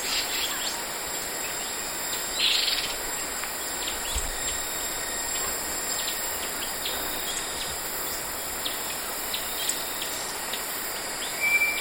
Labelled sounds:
Maroon-breasted Philentoma (Philentoma velata)